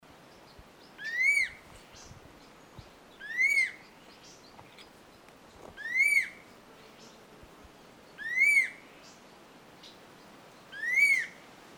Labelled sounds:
Ochraceous Attila (Attila torridus)
- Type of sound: call, song
- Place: Pozo del Pato, Tumbes National Reserve, Tumbes dept., Peru
- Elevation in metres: 600
- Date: 2009-06-16 10:30
- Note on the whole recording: Response to whistled imitation. Bird flew in, wagging tail wildly vertically, craning neck and peering around. Perched 10-15m up in semi-humid forest. Bird was collected afterward (CORBIDI)